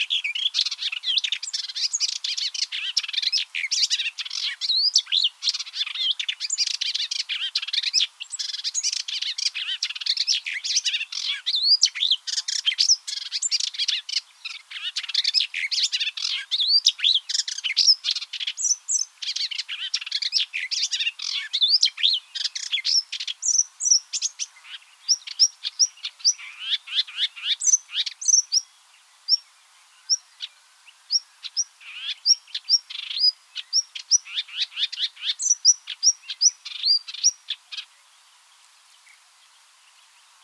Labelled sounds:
Melodious Warbler (Hippolais polyglotta)
- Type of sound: song